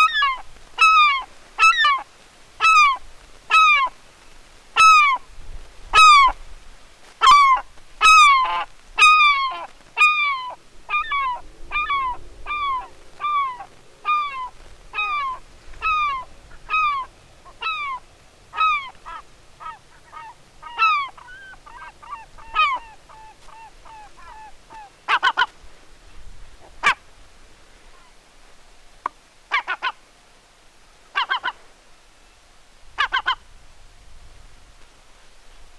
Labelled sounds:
Glaucous Gull (Larus hyperboreus)
- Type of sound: call